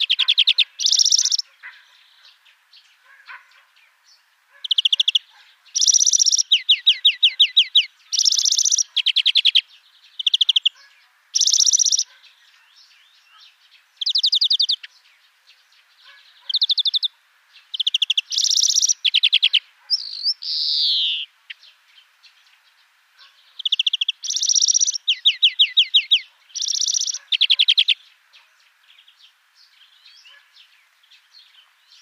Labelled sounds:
European Greenfinch (Chloris chloris)
- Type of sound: song